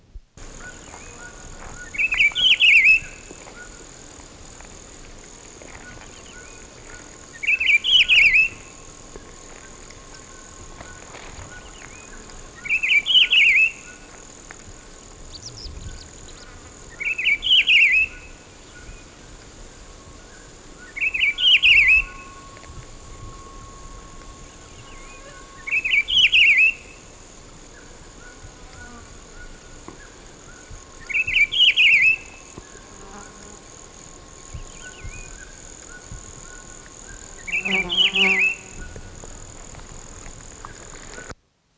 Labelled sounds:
Rufous-browed Peppershrike (Cyclarhis gujanensis)
- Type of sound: song
- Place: Bolivia Noel Kempff Mercado National Park, Los Fierros, Bolivia
- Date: 2002-11-03 17:35